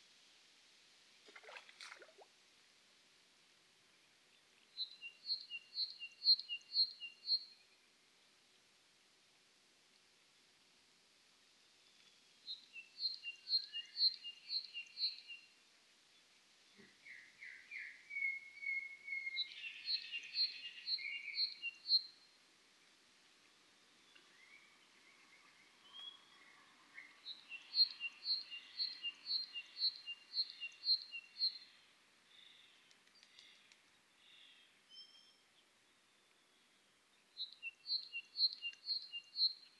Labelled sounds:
Forest Wagtail (Dendronanthus indicus)
- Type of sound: song